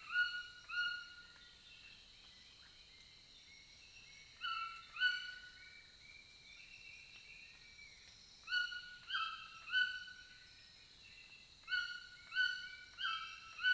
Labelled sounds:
White-throated Toucan (Ramphastos tucanus)
- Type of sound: song